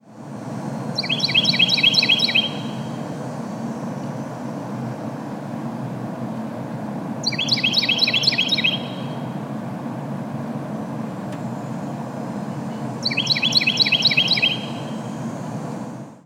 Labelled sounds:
Carolina Wren (Thryothorus ludovicianus)
- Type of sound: song
- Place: LSU campus, Baton Rouge, EBR parish, Louisiana, United States
- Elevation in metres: 10
- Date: 2017-12-04 09:00